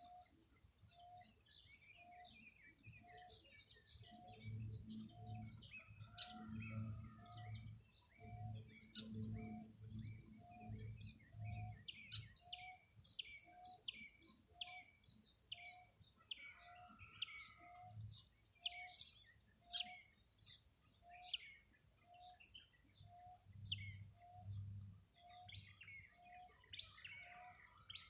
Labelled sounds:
Red-chested Flufftail (Sarothrura rufa)
- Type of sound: call